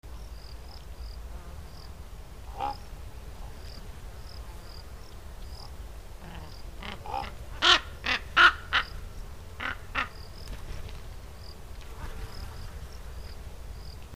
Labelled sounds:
Northern Raven (Corvus corax)
- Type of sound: alarm call, call
- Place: Ainsa (near Aínsa), Huesca, Aragón, Spain
- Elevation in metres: 800
- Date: 2017-04-27